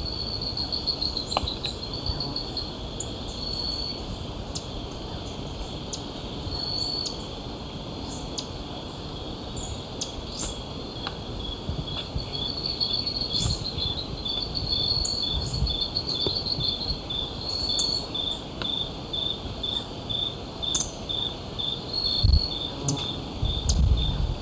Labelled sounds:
Ashy-throated Bush Tanager (Chlorospingus canigularis)
- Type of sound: call